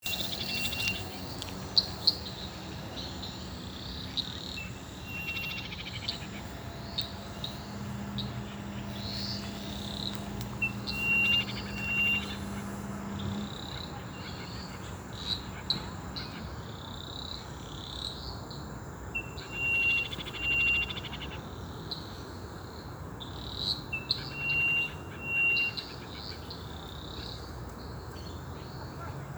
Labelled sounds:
Little Grassbird (Poodytes gramineus)
- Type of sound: duet, song
- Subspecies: goulburni
- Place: Sydney Park (near Alexandria), City of Sydney, New South Wales, Australia
- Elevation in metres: 20
- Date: 2023-12-15 05:41